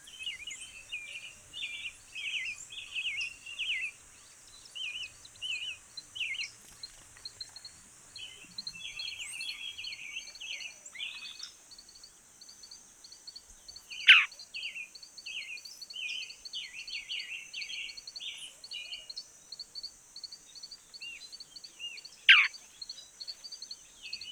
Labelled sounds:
Black-billed Seed Finch (Sporophila atrirostris)